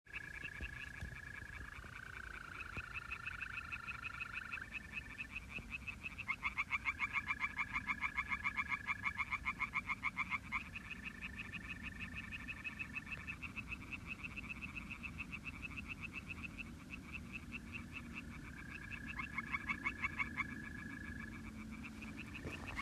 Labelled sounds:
Hyla intermedia
- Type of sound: advertisement call
- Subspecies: perrini
- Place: Finale Emilia, Province of Modena, Emilia-Romagna, Italy
- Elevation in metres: 10
- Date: 2024-04-07 20:04